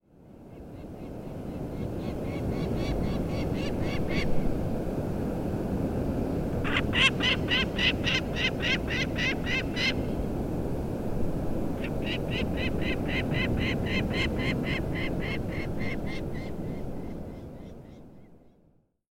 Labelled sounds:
Peregrine Falcon (Falco peregrinus)
- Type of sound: call
- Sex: female
- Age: adult
- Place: North Rona, Western Isles, Scotland, United Kingdom
- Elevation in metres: 70
- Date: 2022-07-12 10:00
- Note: Calls from an adult female Peregrine that was not pleased to discover me walking along cliff-tops, which the bird felt was private property! An adult male, in heavy moult, sat unmoved on the cliffs while the female (also somewhat ragged through moult in wings and tail ... central tail feather missing) gave out to me. I could not see young. As the (un-named) site faces into the southwest, I assume that the pair failed to breed this year, possibly losing chicks in foul, southwesterly weather that struck when the chicks would have been vulnerable to wet conditions causing chilling